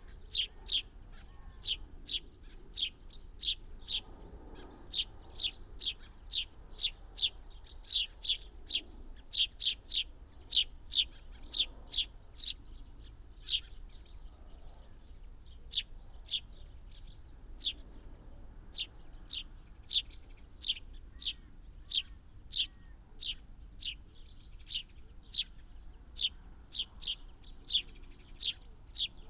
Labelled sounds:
Eurasian Tree Sparrow (Passer montanus)
- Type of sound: call